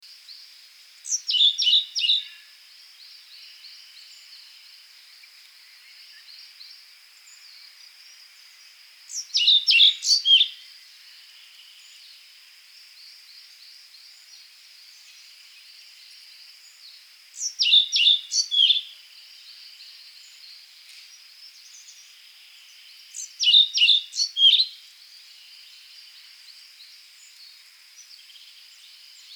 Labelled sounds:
European Pied Flycatcher (Ficedula hypoleuca)
- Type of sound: song
- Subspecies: iberiae
- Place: El Barco de Ávila - Piedrahíta (Alto Tormes y Valle del Corneja) (near Hoyos del Espino), Ávila, Castilla y León, Spain
- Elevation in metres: 1400
- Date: 2017-05-01 11:00
- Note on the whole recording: Male from resident camping Gredos couple